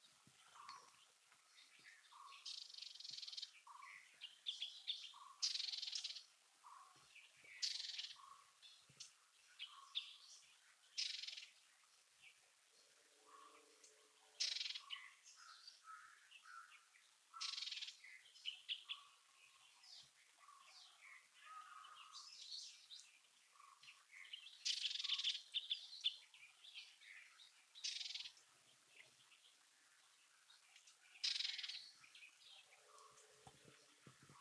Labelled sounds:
Hume's Whitethroat (Curruca althaea)
- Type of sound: call
- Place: Kakolu, Bangalore Urban, Karnataka, India
- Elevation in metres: 850
- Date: 2019-03-09 08:00